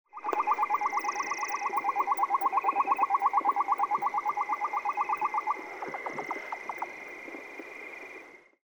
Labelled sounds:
Swamp Nightjar (Caprimulgus natalensis)
- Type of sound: call
- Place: Mutinondo Wilderness area, Northern Province, Zambia
- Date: 2016-09-13 19:00